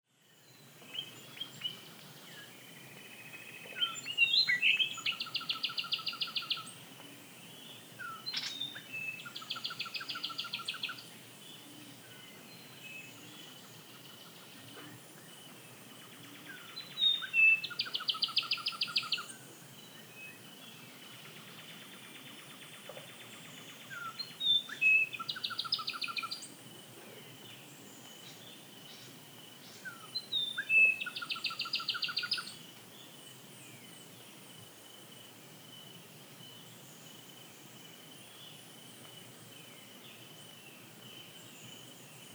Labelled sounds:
Sepia-brown Wren (Cinnycerthia olivascens)
- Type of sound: call, song
- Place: Reserva Rio Blanco, Aguas de Manizales, Manizales, Colombia
- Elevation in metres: 2200
- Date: 2017-02-03 06:09